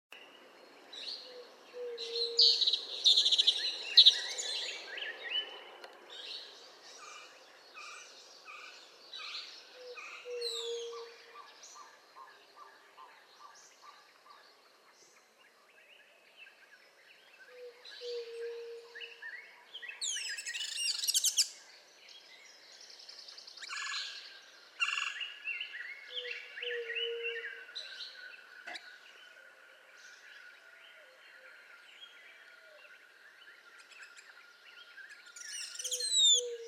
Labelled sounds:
Thick-billed Kingbird (Tyrannus crassirostris)
- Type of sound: call
- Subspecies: pompalis
- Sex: female, male
- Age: adult
- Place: Minas Nuevas, Álamos, Sonora, Mexico
- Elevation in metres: 400
- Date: 2019-07-22 05:35
- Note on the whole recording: variety of calls and interactions within a pair, vigorous but seemingly 'amicable,' including an aerial chase at 2:19; interval altered at 3:11, after which calls with twitters; interval shortened at 3:16 for another aerial chase 20 minutes later, seemingly same intra-pair interaction; interval shortened at 3:25 for 'reunion calling' with twitters as one flew in to join the other; another reunion with twitters (very soft) after 3:42; and another interaction with twitters after 4:03; Arroyo Aguamarina